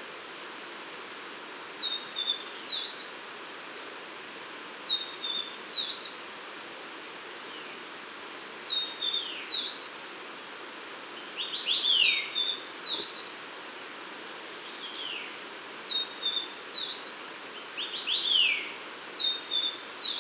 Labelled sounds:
Taiwan Vivid Niltava (Niltava vivida)
- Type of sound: song